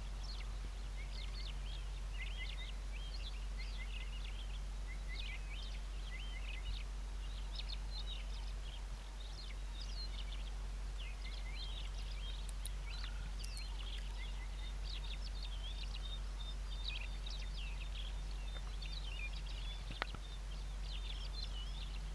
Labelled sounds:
Melodious Lark (Mirafra cheniana)
- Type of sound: song